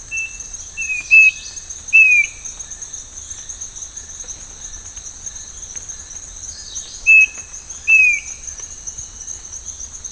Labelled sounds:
Chestnut-backed Antbird (Poliocrania exsul)
- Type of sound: song